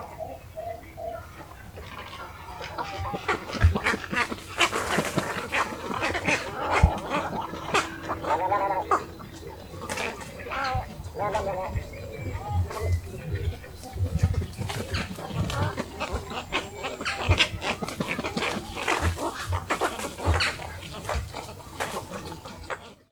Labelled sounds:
Western Cattle Egret (Bubulcus ibis)